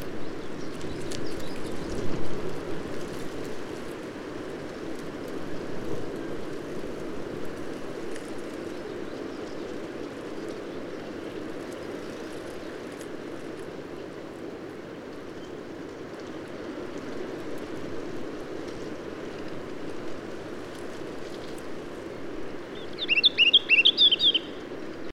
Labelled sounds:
Lesser Whitethroat (Curruca curruca)
- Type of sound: song